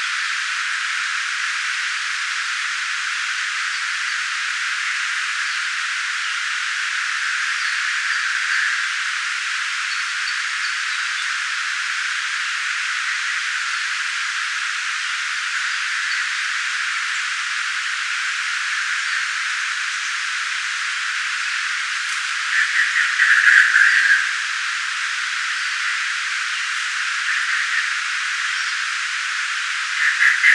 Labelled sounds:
Little Greenbul (Eurillas virens)
- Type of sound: call